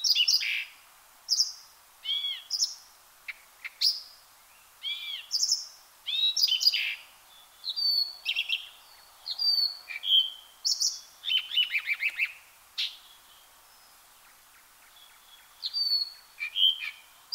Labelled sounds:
Blyth's Reed Warbler (Acrocephalus dumetorum)